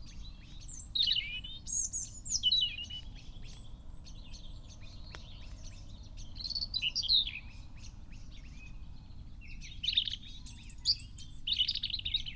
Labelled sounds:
European Robin (Erithacus rubecula)
- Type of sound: song